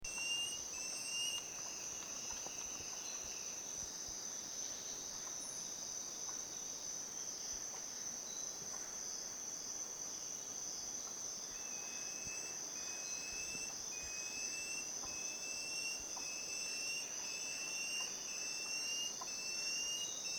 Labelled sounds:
Banded Antbird (Dichrozona cincta)
- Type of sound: song
- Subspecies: zononota
- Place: Manú Province, Madre de Dios, Peru
- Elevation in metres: 440
- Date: 2014-06-19 06:30
- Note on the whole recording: Singing from open terra firme forest